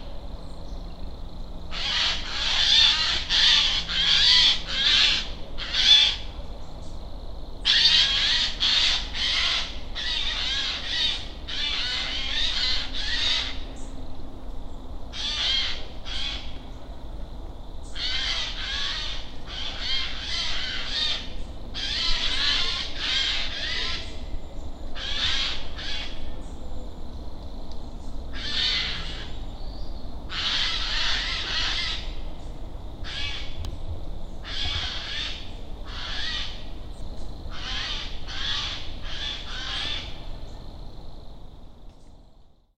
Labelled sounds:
Eurasian Jay (Garrulus glandarius)